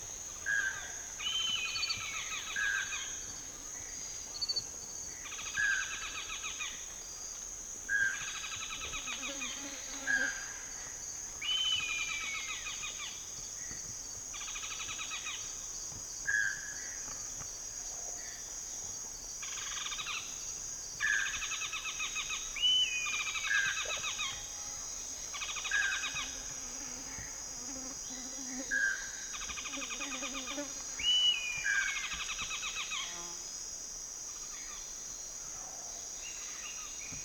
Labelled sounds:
Grey-lined Hawk (Buteo nitidus)
- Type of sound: song